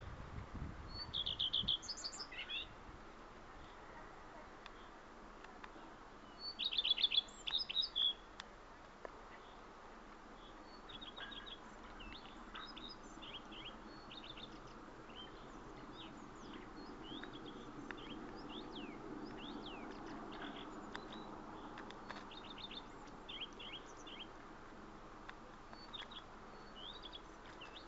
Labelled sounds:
Common Redstart (Phoenicurus phoenicurus)
- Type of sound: song
- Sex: male
- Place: Cheboksary, gorod Cheboksary, Chuvashia, Russian Federation
- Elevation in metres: 90
- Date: 2013-05-07 16:00